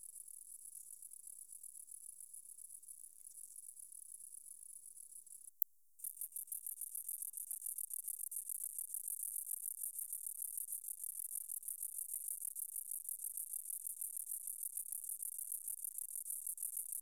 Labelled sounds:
Stripe-winged Grasshopper (Stenobothrus lineatus)